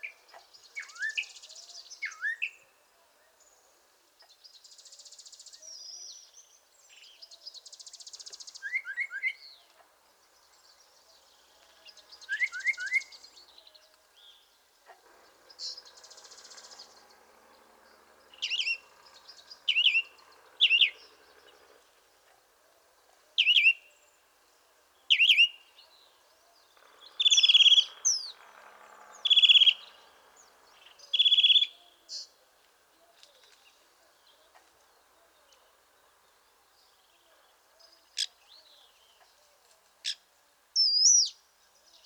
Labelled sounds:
Northern Mockingbird (Mimus polyglottos)